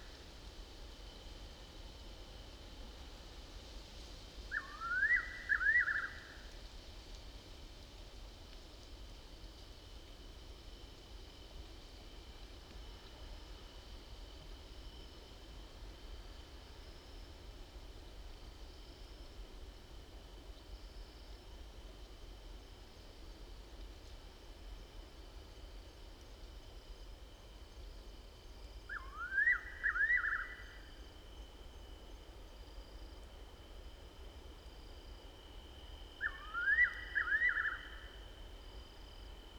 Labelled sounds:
Fiery-necked Nightjar (Caprimulgus pectoralis)
- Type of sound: song